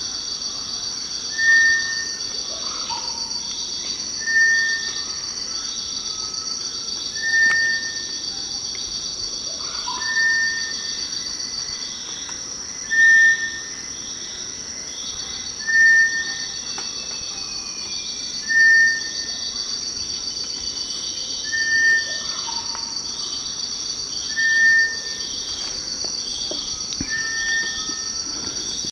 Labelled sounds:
Cinereous Tinamou (Crypturellus cinereus)
- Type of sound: song